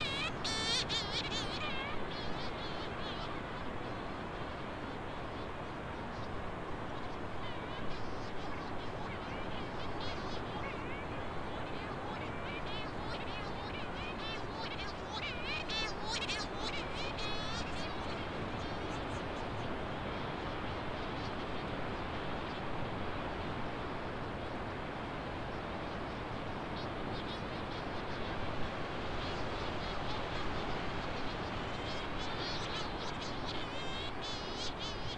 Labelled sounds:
Cory's Shearwater (Calonectris borealis)
- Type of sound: nocturnal flight call, song
- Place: Fajã da Serreta, Angra do Heroísmo, Azores, Portugal
- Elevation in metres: 50
- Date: 2022-04-30 20:34